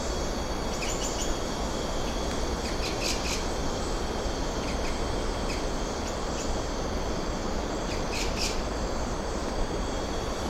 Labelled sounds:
Seram Golden Bulbul (Hypsipetes affinis)
- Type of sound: call
- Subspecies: affinis
- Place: Kanike, Seram, Maluku, Indonesia
- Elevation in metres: 600
- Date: 2013-02-11 12:30